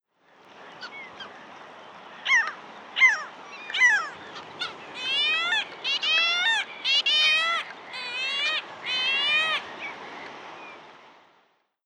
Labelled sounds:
Parasitic Jaeger (Stercorarius parasiticus)
- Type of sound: call
- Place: Järnäs udde, Nordmaling Municipality, Västerbottens län, Sweden
- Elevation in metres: 10
- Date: 2021-06-20 07:00